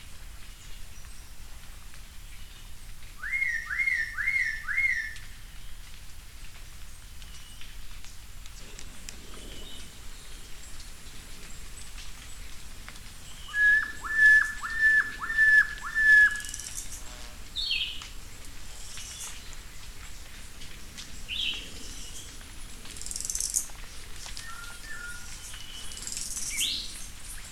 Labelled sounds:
Subtropical Cacique (Cacicus uropygialis)
- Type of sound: song